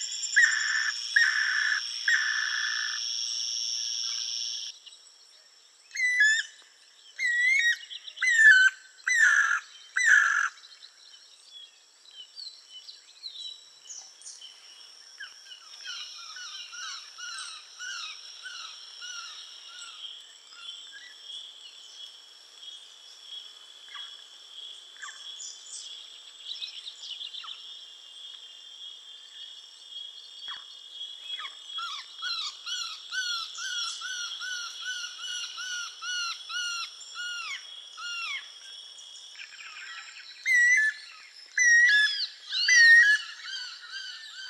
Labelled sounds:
Guira Cuckoo (Guira guira)